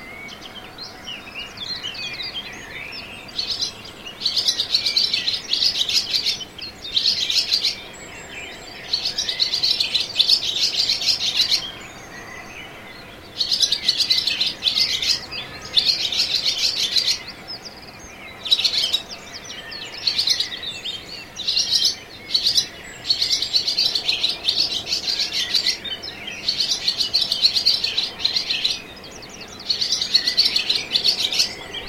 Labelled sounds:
Barn Swallow (Hirundo rustica)
- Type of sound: song